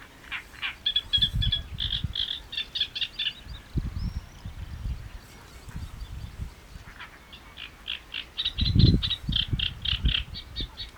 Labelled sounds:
Great Reed Warbler (Acrocephalus arundinaceus)
- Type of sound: song
- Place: Great Britain (near Snettisham), Norfolk, England, United Kingdom
- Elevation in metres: 0
- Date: 2022-05-21 09:00